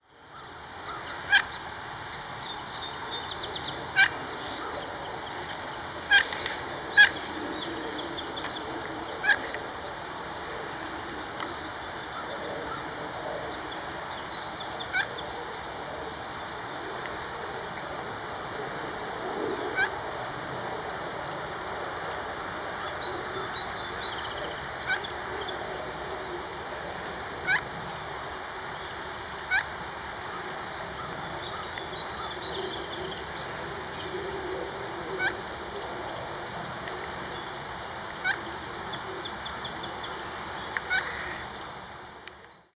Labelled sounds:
Green-winged Teal (Anas carolinensis)
- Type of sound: call
- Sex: female
- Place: Green Lane Park, Montgomery County, Pennsylvania, United States
- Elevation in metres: 90
- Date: 2017-11-09 08:25